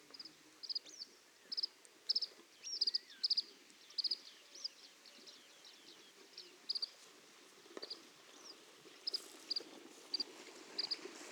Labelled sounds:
Temminck's Stint (Calidris temminckii)
- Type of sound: flight call
- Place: Durgun, Khovd, Mongolia
- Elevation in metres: 1200
- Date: 2022-09-03 09:00